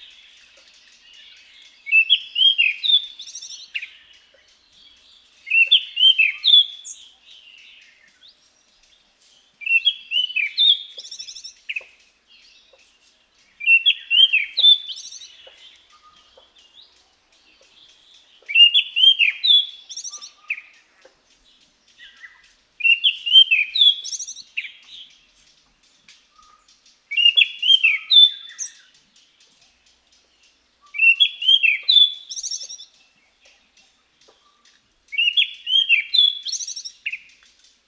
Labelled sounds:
Abyssinian Thrush (Turdus abyssinicus)
- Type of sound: song